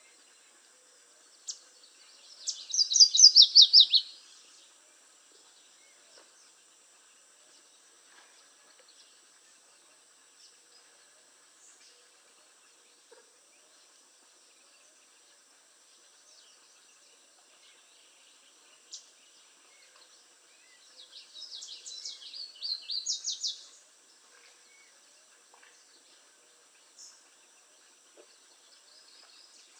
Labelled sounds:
American Yellow Warbler (Setophaga aestiva)
- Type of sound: song